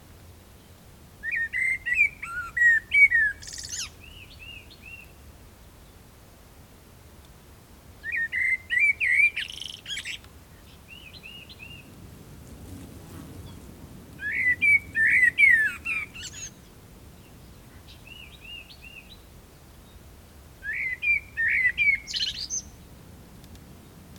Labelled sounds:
Common Blackbird (Turdus merula)
- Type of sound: song
- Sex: male
- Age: adult
- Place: Arrondissement de Castellane (near Vergons), Alpes-de-Haute-Provence, Provence-Alpes-Côte d'Azur, France
- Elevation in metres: 1700
- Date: 2022-05-13 07:57